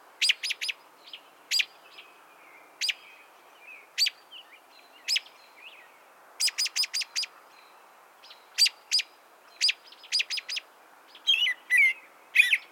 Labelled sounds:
American Robin (Turdus migratorius)
- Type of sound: song